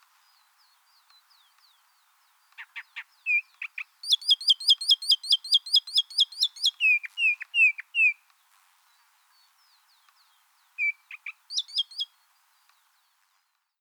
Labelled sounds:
Patagonian Mockingbird (Mimus patagonicus)
- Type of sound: song